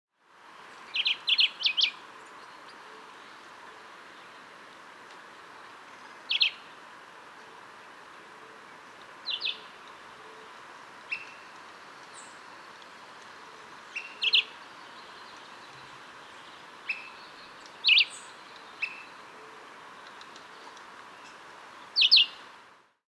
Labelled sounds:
Chivi Vireo (Vireo chivi)
- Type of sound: song
- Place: Calilegua NP, Jujuy, Argentina
- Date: 2013-10-21 08:00